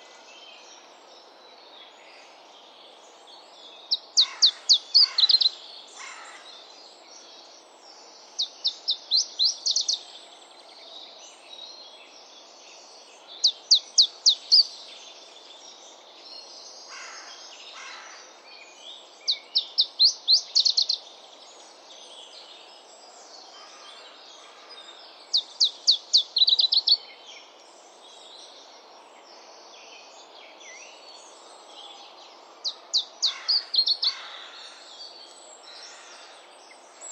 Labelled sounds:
Iberian Chiffchaff (Phylloscopus ibericus)
- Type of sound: song